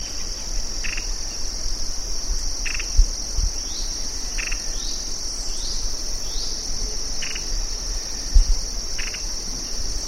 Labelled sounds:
Ochre-faced Tody-Flycatcher (Poecilotriccus plumbeiceps)
- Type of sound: call
- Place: Estação Ecológica Mata Preta, Abelardo Luz, Santa Catarina, Brazil
- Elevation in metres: 950
- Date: 2014-02-03 09:30